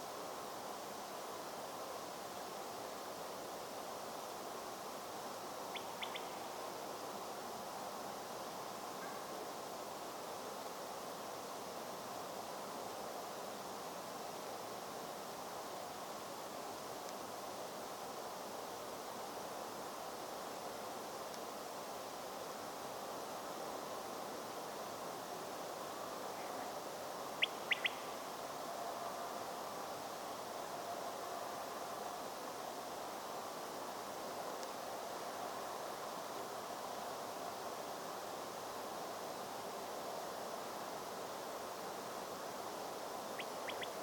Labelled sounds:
Common Quail (Coturnix coturnix)
- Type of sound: nocturnal flight call